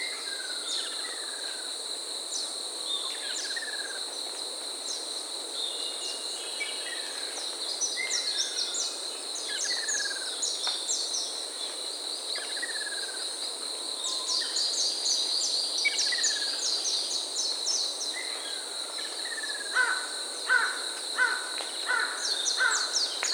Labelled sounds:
Okinawa Robin (Larvivora namiyei)
- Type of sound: song